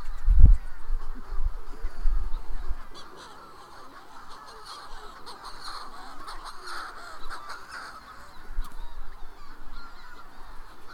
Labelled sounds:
Manx Shearwater (Puffinus puffinus)